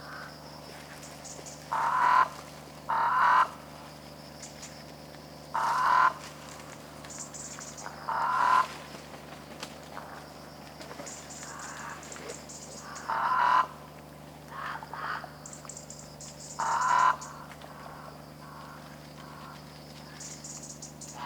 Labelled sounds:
Brown-necked Raven (Corvus ruficollis)
- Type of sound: call